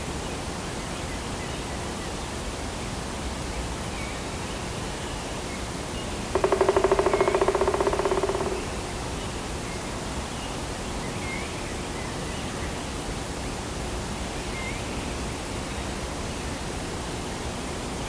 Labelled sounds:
Pileated Woodpecker (Dryocopus pileatus)